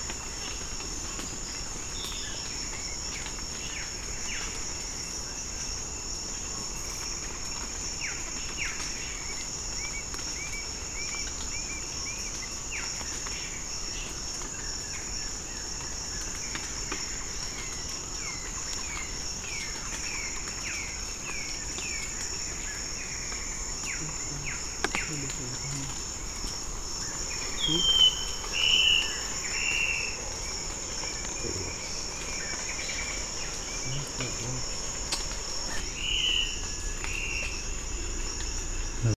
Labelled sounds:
Black-spotted Bare-eye (Phlegopsis nigromaculata)
- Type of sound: song